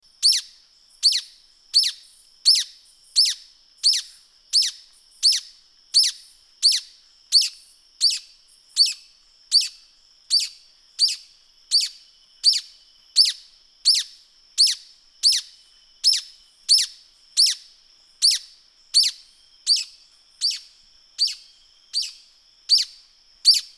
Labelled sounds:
Golden-crowned Flycatcher (Myiodynastes chrysocephalus)
- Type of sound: call
- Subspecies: minor
- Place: RNA Arrierito Antioqueño, Anorí, Antioquia, Colombia
- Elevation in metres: 1700
- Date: 2011-06-16 16:00
- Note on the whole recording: natural vocalization; calls from an adult bird near a begging juvenile